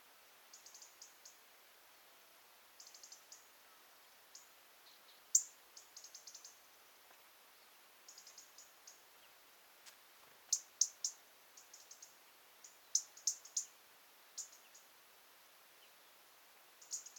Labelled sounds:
European Robin (Erithacus rubecula)
- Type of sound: call